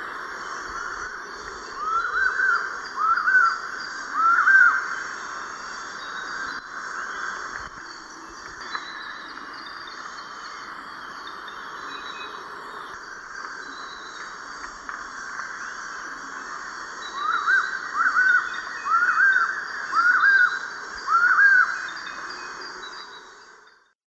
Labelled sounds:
Collared Puffbird (Bucco capensis)
- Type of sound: song